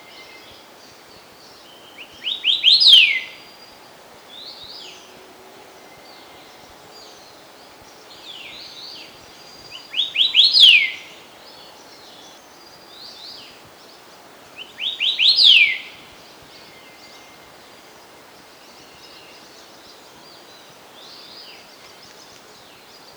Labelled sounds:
White-eared Sibia (Heterophasia auricularis)
- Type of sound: song
- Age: adult
- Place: Xitou, Taiwan
- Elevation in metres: 1200
- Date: 1984-07-14 09:30